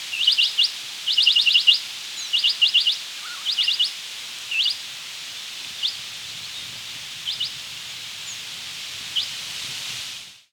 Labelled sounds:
Mulga Parrot (Psephotellus varius)
- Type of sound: call
- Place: Euabalong, Cobar Shire Council, New South Wales, Australia
- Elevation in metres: 180
- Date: 2017-09-15 07:00